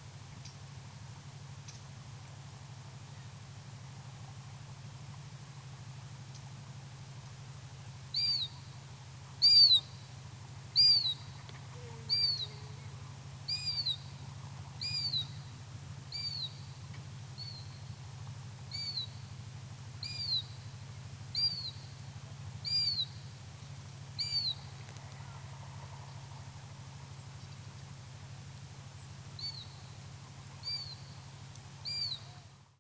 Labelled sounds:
Western Marsh Harrier (Circus aeruginosus)
- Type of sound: call